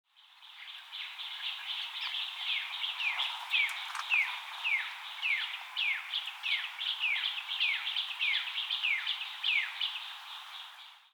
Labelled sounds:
Black-backed Puffback (Dryoscopus cubla)
- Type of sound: call
- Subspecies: hamatus
- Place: Gatwamba Forest, Kenya
- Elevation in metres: 2300
- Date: 2015-11-02 11:30